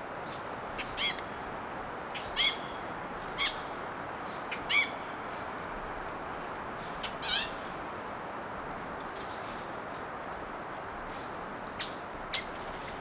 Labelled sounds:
Austral Blackbird (Curaeus curaeus)
- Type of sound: call